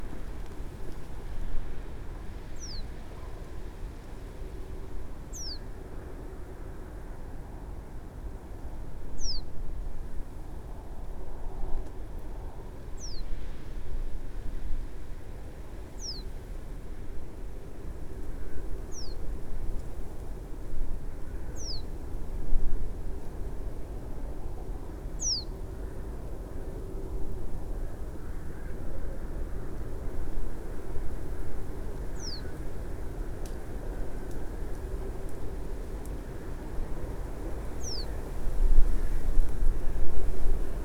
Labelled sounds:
Common Reed Bunting (Emberiza schoeniclus)
- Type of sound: call
- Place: Ryedale District (near West Lutton), North Yorkshire, England, United Kingdom
- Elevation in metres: 90
- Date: 2013-12-24 09:04
- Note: Reed bunting call ... not filtered ... parabolic ... windy